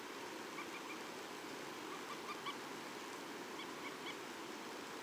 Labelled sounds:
Common Moorhen (Gallinula chloropus)
- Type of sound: nocturnal flight call
- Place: Théville, Manche, Normandie, France
- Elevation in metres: 70
- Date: 2020-04-22 01:30